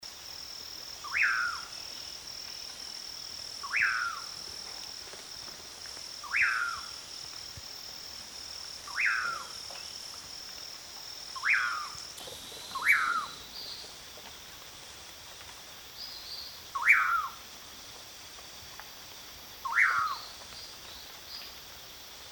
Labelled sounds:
Pauraque (Nyctidromus albicollis)
- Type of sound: song
- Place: Cockscomb Basin Jaguar Preserve, Dangriga Prov., Belize
- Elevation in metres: 70
- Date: 1994-03-15
- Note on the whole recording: Natural song at predawn (still very dark)